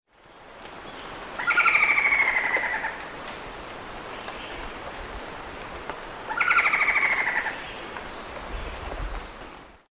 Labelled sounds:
Golden-headed Quetzal (Pharomachrus auriceps)
- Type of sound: 'laughing' calls
- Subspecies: auriceps
- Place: Napo: 'Cabañas San Isidro', 1-2 km SW Cosanga, Ecuador
- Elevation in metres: 2000